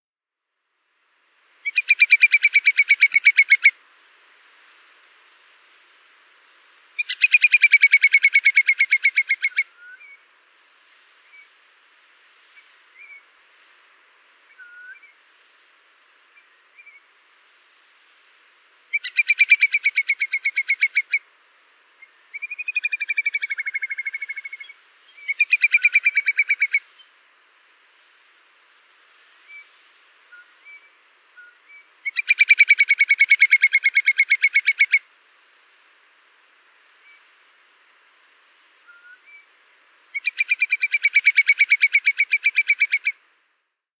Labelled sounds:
Eurasian Whimbrel (Numenius phaeopus)
- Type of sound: song
- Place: Skjervøy kommune, Troms, Norway
- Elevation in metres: 800
- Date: 2017-06-27 18:30